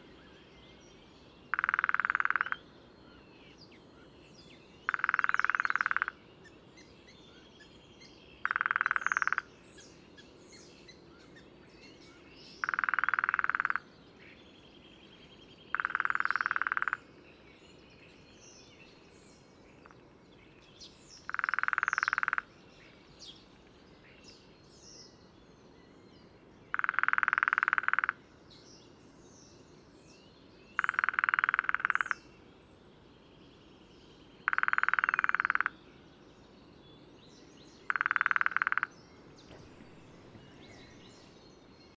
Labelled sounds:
Lesser Spotted Woodpecker (Dryobates minor)
- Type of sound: drumming